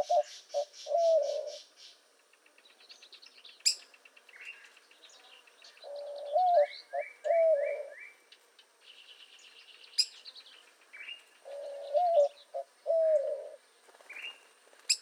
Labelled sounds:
White-winged Dove (Zenaida asiatica)
- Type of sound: song